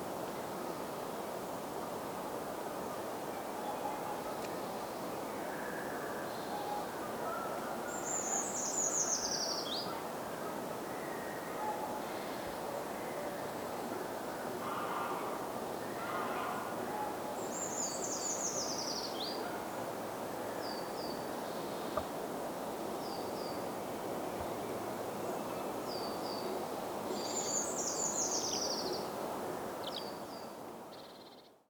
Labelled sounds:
Eurasian Treecreeper (Certhia familiaris)
- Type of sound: song